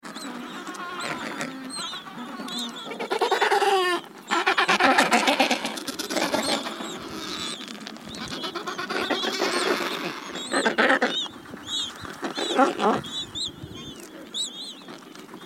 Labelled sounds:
Adelie Penguin (Pygoscelis adeliae)
- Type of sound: song
- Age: adult, nestling
- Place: Inexplicable island, Antarctica
- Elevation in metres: 0
- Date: 2019-01-07 09:39